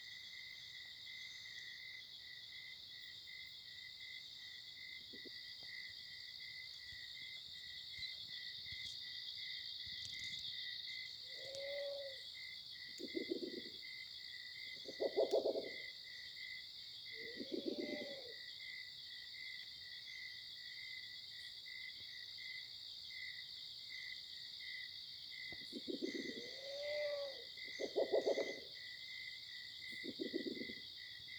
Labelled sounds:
Tawny-browed Owl (Pulsatrix koeniswaldiana)